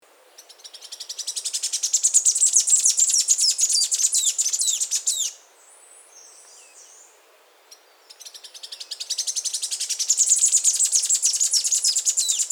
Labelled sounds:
Oleaginous Hemispingus (Sphenopsis frontalis)
- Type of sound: song
- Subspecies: frontalis
- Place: R. N. Rio Blanco, Caldas, Colombia
- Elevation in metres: 2800
- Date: 2008-07-20 06:35